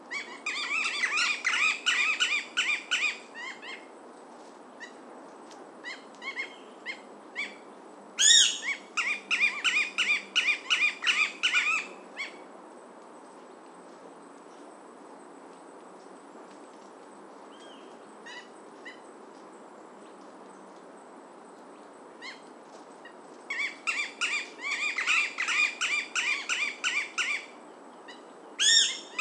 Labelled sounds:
Banded Woodpecker (Chrysophlegma miniaceum)
- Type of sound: call